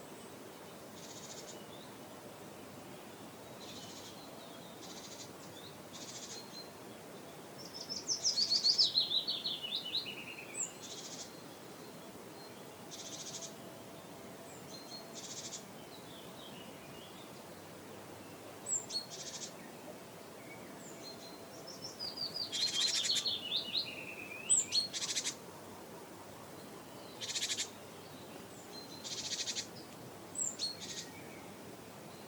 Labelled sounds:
Willow Warbler (Phylloscopus trochilus)
- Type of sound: song